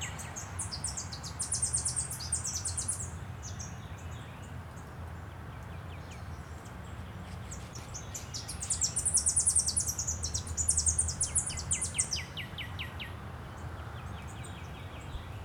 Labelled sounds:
Tennessee Warbler (Leiothlypis peregrina)